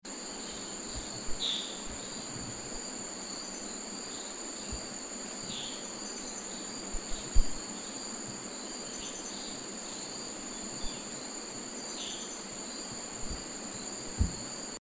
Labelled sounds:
Red-headed Manakin (Ceratopipra rubrocapilla)
- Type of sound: call
- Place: Porto Seguro, Bahia, Brazil
- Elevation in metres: 80
- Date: 2011-10-30 07:00
- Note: FNJV 29771 - Casa da Floresta